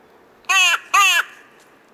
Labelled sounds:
Hooded Crow (Corvus cornix)
- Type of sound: call
- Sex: female
- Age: adult
- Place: Berlin-Kreuzberg, Germany
- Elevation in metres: 40
- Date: 2024-03-05 16:41
- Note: Hooded crow (Corvus cornix): A call by a female Hooded crow. Urban park enviroment with maple, poplar, basswood and plane trees, and also some bushes and lawns. OM System LS-P5; Gain: 6 dB; NR: -9 dB; HPF and LPF not applied; SNR-Quality: B (49 dB ISO /ITU). Weather: 7° C, light wind sw, fair sky